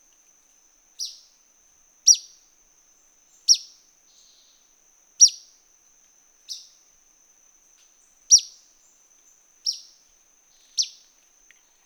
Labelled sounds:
Ornate Flycatcher (Myiotriccus ornatus)
- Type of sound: call